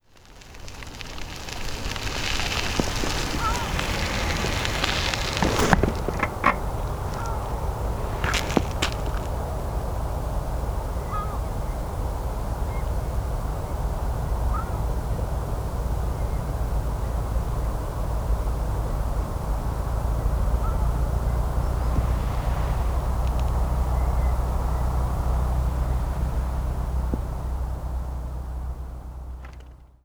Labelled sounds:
Eurasian Bittern (Botaurus stellaris)
- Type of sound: nocturnal flight call
- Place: Helsinki, Helsinki, Uusimaa, Finland
- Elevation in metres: 10
- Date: 2020-05-05 01:30